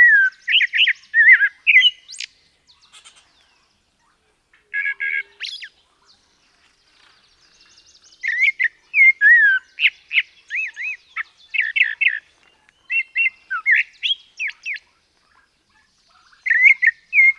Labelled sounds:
Clay-colored Thrush (Turdus grayi)
- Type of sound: song